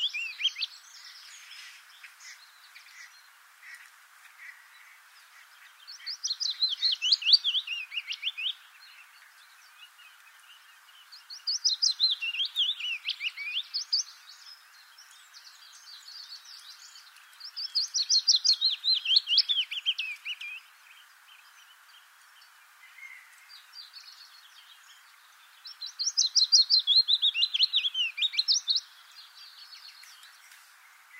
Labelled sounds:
Willow Warbler (Phylloscopus trochilus)
- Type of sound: song